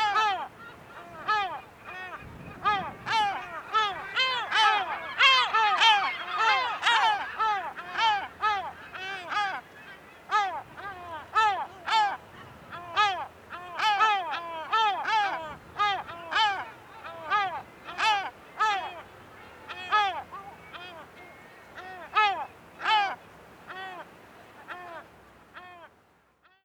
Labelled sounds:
Yellow-legged Gull (Larus michahellis)